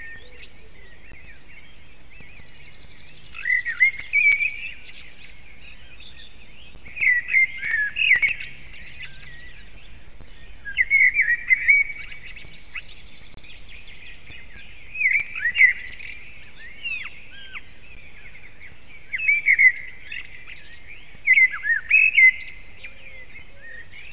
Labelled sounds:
Common Blackbird (Turdus merula)